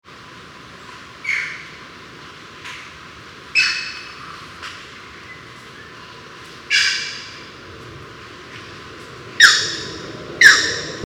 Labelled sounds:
Striated Heron (Butorides striata)
- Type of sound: call
- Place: Mangrove Boardwalk, Cairns Qld, Australia
- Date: 2011-12-21 10:12